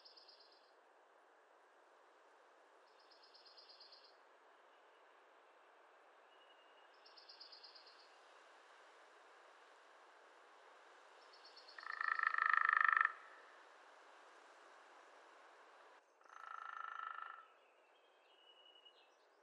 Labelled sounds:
Hairy Woodpecker (Leuconotopicus villosus)
- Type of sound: drumming